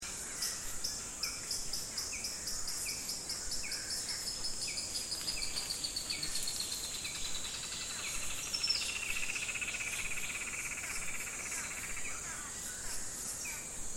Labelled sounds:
Blue Malkoha (Ceuthmochares aereus)
- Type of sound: song
- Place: Mbam et Djerem National Park second camp near the saline, Djerem, Adamawa, Cameroon
- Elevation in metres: 750
- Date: 2019-03-05 16:30
- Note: One male heard on lower canopy or upperstory within the forest , probably taking part of a mixed species flock , because I saw several insectivorous birds on understory. Recording distance probably was about between 15-20 meters. Many background species that I'm still identifying